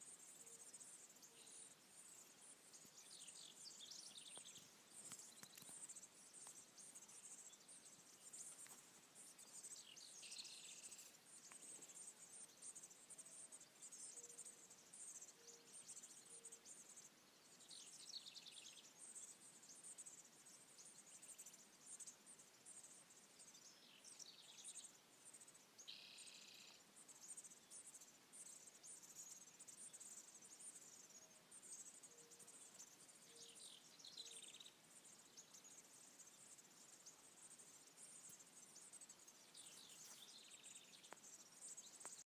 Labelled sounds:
American Bushtit (Psaltriparus minimus)
- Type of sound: call